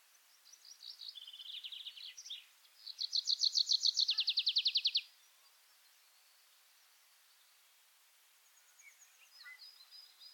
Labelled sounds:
Tree Pipit (Anthus trivialis)
- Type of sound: song